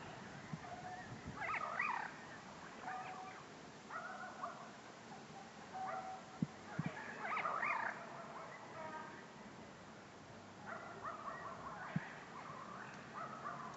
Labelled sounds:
Cuban Crow (Corvus nasicus)
- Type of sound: call